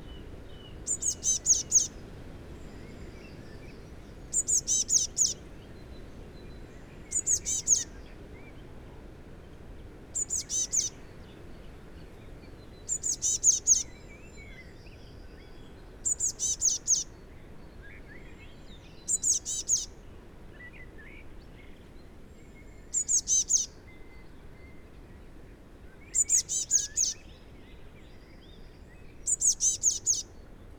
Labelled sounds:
Eurasian Blue Tit (Cyanistes caeruleus)
- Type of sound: song